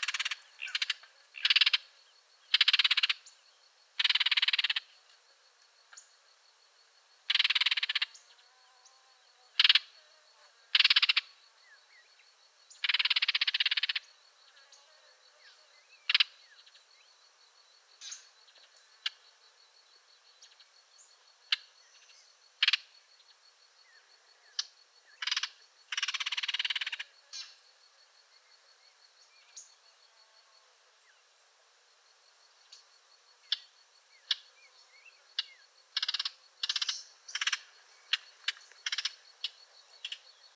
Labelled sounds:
Hooded Oriole (Icterus cucullatus)
- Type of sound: rattle